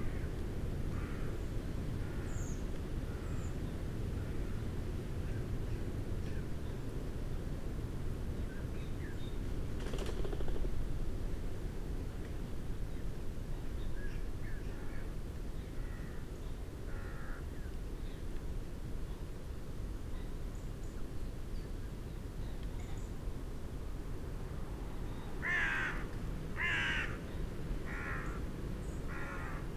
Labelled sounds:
Common Pheasant (Phasianus colchicus)